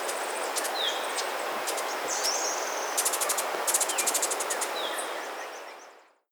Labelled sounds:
Western Emerald (Chlorostilbon melanorhynchus)
- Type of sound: call
- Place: Ukuku Rural Lodge, Juntas, Ibague, Tolima, Colombia @ (4.5585, -75.3275), Colombia
- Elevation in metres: 1900
- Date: 2020-02-15 09:30